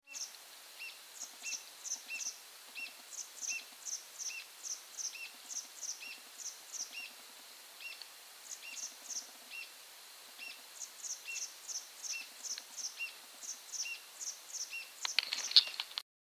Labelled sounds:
Rufous-tailed Jacamar (Galbula ruficauda)
- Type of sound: call
- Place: Belo Oriente, Minas Gerais, Brazil
- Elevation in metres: 260
- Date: 2014-03-15 10:00